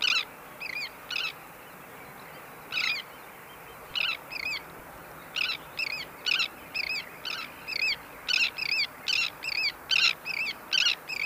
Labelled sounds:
Elegant Tern (Thalasseus elegans)
- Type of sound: flight call